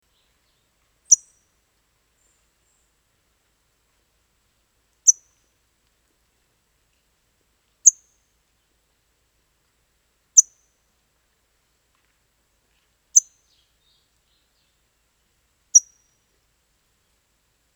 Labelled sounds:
Blue Bunting (Cyanocompsa parellina)
- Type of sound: call
- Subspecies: indigotica
- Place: La Cruecita, Oaxaca, Mexico
- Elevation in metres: 70
- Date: 2013-04-05 17:50
- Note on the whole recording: calls from a female bird in response to imitation of Ferruginous Pygmy-Owl. While calling the bird was perched low in dense, cutover roadside thornscrub